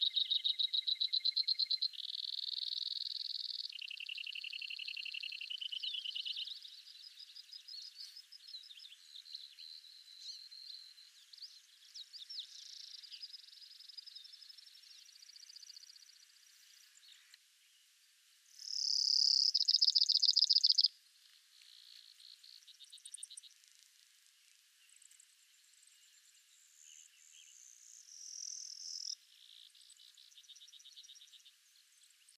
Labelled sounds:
Brewer's Sparrow (Spizella breweri)
- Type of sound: song